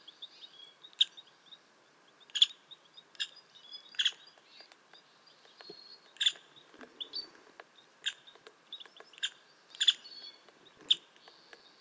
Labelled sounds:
Nuttall's Woodpecker (Dryobates nuttallii)
- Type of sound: call